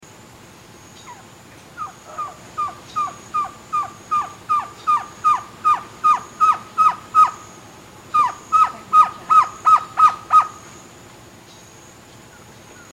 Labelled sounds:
Green-backed Trogon (Trogon viridis)
- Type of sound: song
- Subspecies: viridis
- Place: Vila Arara, Amazonas, Brazil
- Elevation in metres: 30
- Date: 2005-09-26 14:45